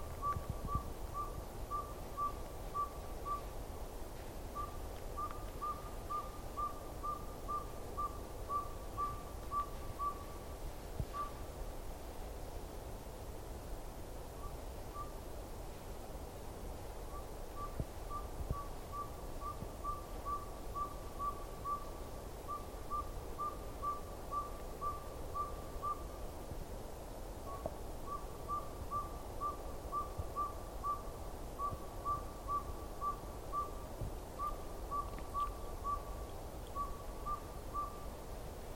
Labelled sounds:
Northern Saw-whet Owl (Aegolius acadicus)
- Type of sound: song
- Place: Gallatin National Forest (near West Yellowstone), Gallatin County, Montana, United States
- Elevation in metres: 2000
- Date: 2015-03-10 06:00
- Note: Nice response to playback of primary song with this somewhat agitated song. Dense pine forest, with a few firs mixed in. Along highway 287 between Earthquake Lake and Hebgen Lake